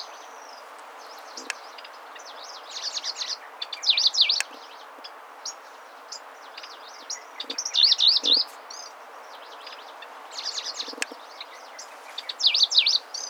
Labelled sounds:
Styan's Grasshopper Warbler (Helopsaltes pleskei)
- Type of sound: song